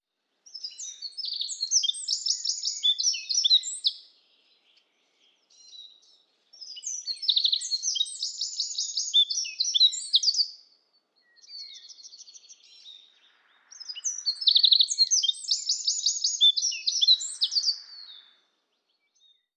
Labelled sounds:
Eurasian Wren (Troglodytes troglodytes)
- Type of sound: song
- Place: Baggböle, Umeå, Västerbottens län, Sweden
- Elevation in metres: 10
- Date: 2022-04-07 07:00